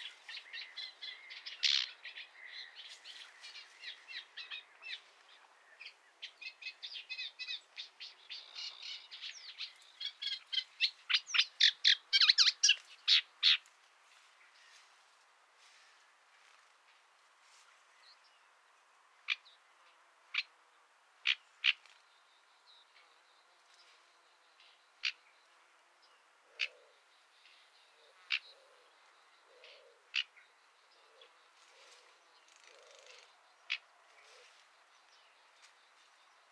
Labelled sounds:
Eurasian Reed Warbler (Acrocephalus scirpaceus)